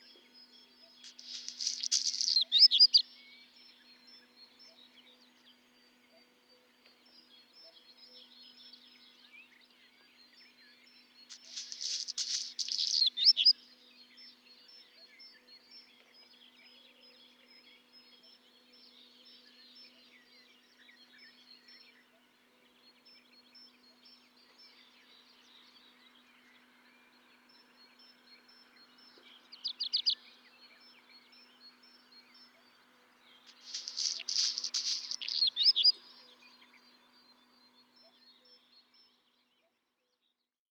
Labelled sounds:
Black Redstart (Phoenicurus ochruros)
- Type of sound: song